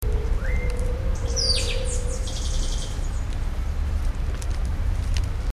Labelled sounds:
Scrub Blackbird (Dives warczewiczi)
- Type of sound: song
- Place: Lima, grounds of Museo de Historia Natural, Peru
- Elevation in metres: 100